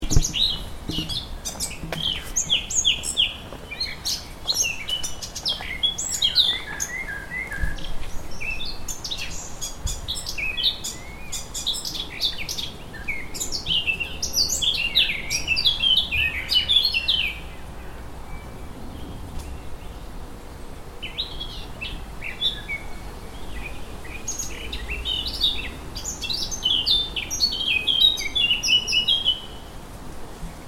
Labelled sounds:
Eurasian Blackcap (Sylvia atricapilla)
- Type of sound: song
- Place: Bovenden Grundschule (near Bovenden), Niedersachsen, Germany
- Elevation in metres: 170
- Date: 2018-05-17 09:00
- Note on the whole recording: One male seen perched in a bush in a woodland within bovenden near a channel. Recording distance was 5 meters